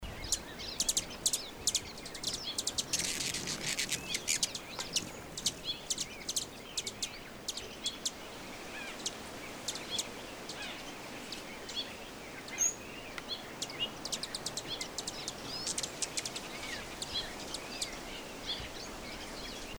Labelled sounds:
Broad-tailed Hummingbird (Selasphorus platycercus)
- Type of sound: call
- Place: Portal, Arizona, United States
- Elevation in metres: 1400
- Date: 2011-05-12 13:39